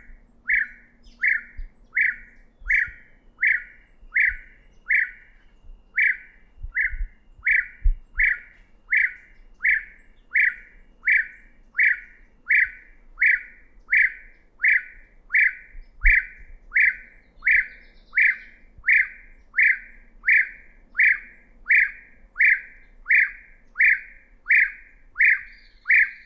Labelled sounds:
Tawny-breasted Tinamou (Nothocercus julius)
- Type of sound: song